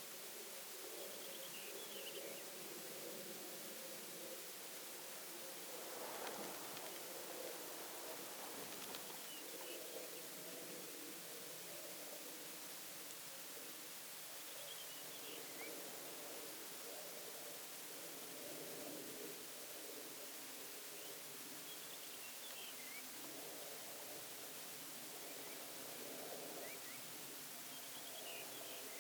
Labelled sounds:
Common Rock Thrush (Monticola saxatilis)
- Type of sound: song